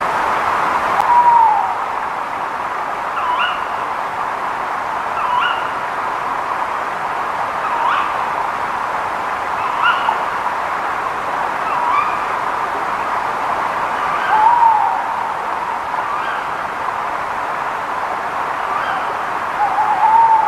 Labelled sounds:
Tawny Owl (Strix aluco)
- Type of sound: call, song
- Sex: female, male
- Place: Vecpils pagasts, Durbe Municipality, Latvia
- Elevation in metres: 70
- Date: 2020-02-03 22:35
- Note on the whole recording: The recording has not been manipulated in any way. It was dark with only half-moon in the sky. Habitat is a mixed forest of coniferous and broadleaved trees with some wetland. The recording was made with a nest camera set up at a white-tailed eagle's nest on top of a 25 m-tall spruce. Under the nest tree there is a small stream and the sound of running water is the background noise